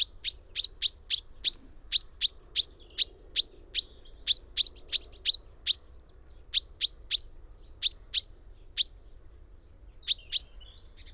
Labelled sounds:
Common Chaffinch (Fringilla coelebs)
- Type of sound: call
- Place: Ryedale District (near West Lutton), North Yorkshire, England, United Kingdom
- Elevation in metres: 100
- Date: 2015-02-10 08:12